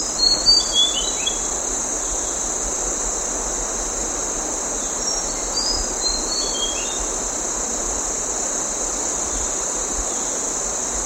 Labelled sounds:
Sulawesi Fantail (Rhipidura teysmanni)
- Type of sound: song
- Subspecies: toradja
- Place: Sulawesi; Lore Lindu NP, near Dongi-dongi, Indonesia
- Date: 2000-04-06
- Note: Previously published on AVoCet as AV5587. Certainty: 100%. ID determined by: not specifically indicated; recordist normally sees birds recorded and indicates if any question. GPS: Xeno-canto